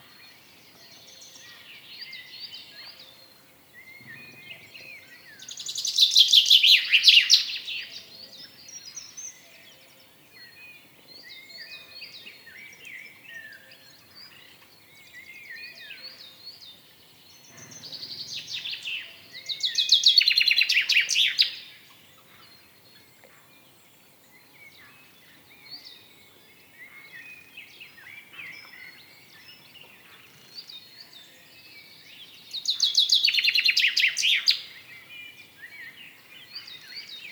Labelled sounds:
Common Chaffinch (Fringilla coelebs)
- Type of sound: song